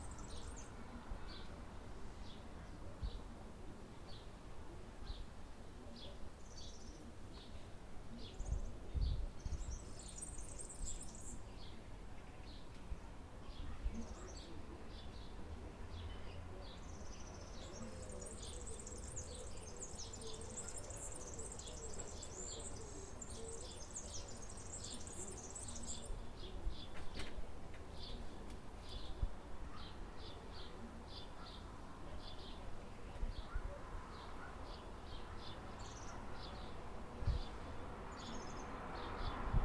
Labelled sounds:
European Serin (Serinus serinus)
- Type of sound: song